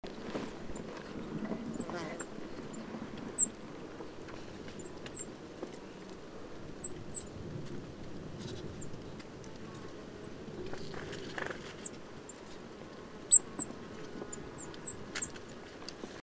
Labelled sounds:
Pardusco (Nephelornis oneilli)
- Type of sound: call
- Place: Santa Barbara, Sector San Martin, PN Yanachaga-Chemillen, Pasco, Peru
- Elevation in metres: 3450
- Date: 2010-08-18 11:02
- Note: 3 birds feeding in shrub/dwarf forest at edge of jalca. Recorded on a CORBIDI expedition